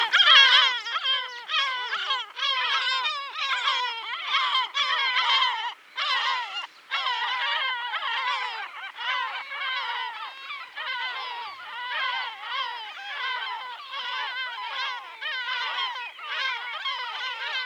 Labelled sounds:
Yellow-legged Gull (Larus michahellis)
- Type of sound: call, flight call
- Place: Rogliano, Haute-Corse, Corse, France
- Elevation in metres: 0
- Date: 2019-04-12 07:00